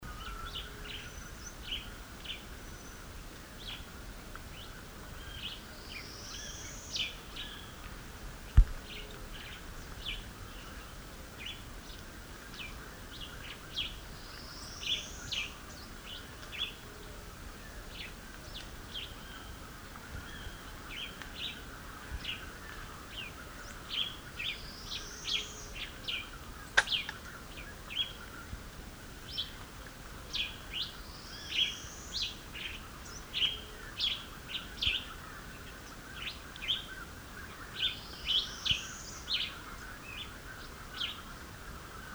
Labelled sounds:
Yellow-green Vireo (Vireo flavoviridis)
- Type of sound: song
- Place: Rancho Cielito, Tamaulipas, Mexico
- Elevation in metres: 140
- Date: 1991-08-05